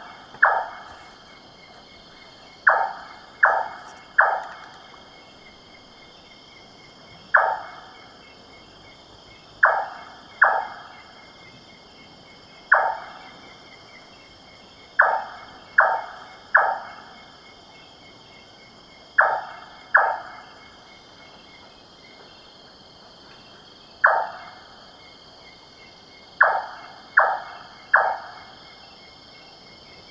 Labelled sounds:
Large-tailed Nightjar (Caprimulgus macrurus)
- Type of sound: song